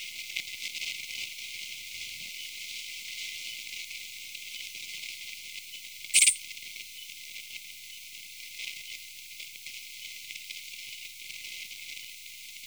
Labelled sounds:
Promeca sumatrana
- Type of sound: calling song